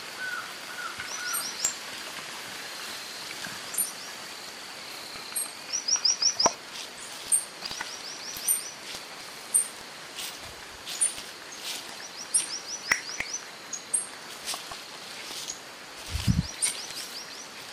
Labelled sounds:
Creamy-bellied Gnatcatcher (Polioptila lactea)
- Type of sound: song
- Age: adult
- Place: Estrada Ribeirão do Tigre, Rio dos Cedros, Santa Catarina, Brazil
- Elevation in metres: 650
- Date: 2022-05-14 9:32